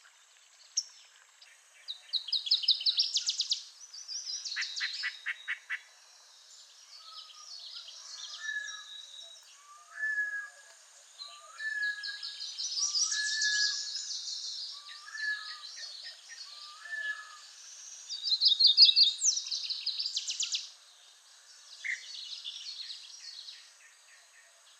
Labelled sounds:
Northern Waterthrush (Parkesia noveboracensis)